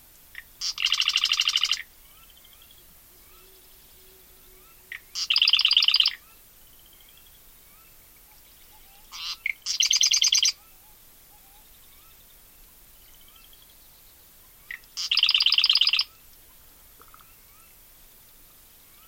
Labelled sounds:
Marsh Wren (Cistothorus palustris)
- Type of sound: song